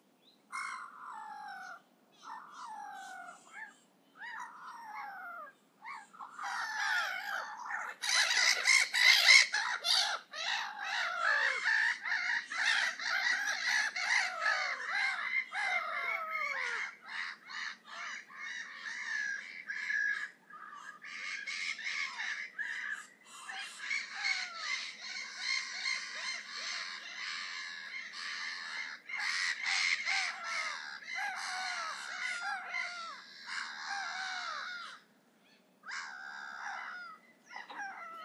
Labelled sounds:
Black-headed Gull (Chroicocephalus ridibundus)
- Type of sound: call
- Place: Dahme-Spreewald (near Heidesee), Brandenburg, Germany
- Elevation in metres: 30
- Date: 2020-07-24 05:40